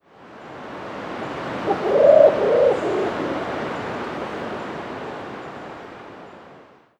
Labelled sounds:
Green Imperial Pigeon (Ducula aenea)
- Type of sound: song
- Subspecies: paulina
- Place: Sulawesi: Tangkoko lowlands, Indonesia
- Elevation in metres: 20
- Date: 2023-07-25 16:34